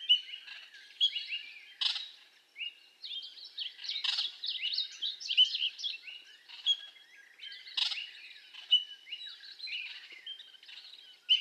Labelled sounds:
Streak-backed Oriole (Icterus pustulatus)
- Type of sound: dawn song